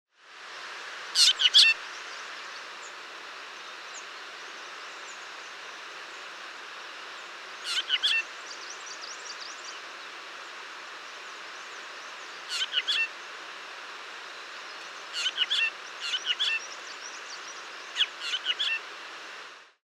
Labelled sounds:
Black Bulbul (Hypsipetes leucocephalus)
- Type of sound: call
- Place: Lower Mandala road, Arrunachal Pradesh, India
- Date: 2018-04-06 06:30
- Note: Quite some river noise